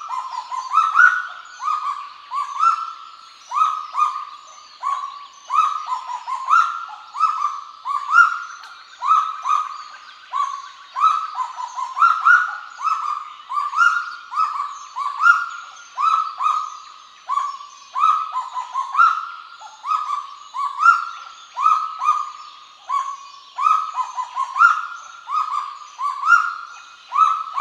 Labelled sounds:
Kagu (Rhynochetos jubatus)
- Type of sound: song